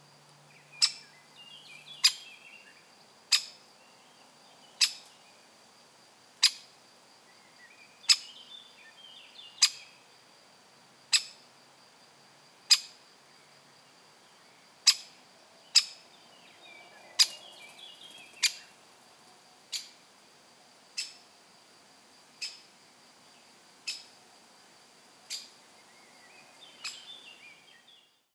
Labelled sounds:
Great Spotted Woodpecker (Dendrocopos major)
- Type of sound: call